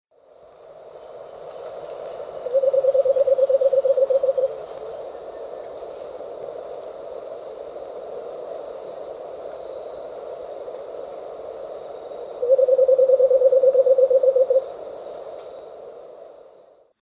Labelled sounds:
Red-headed Barbet (Eubucco bourcierii)
- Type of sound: song
- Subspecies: aequatorialis
- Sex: male
- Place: Esmeraldas: El Placer, Ecuador
- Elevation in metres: 670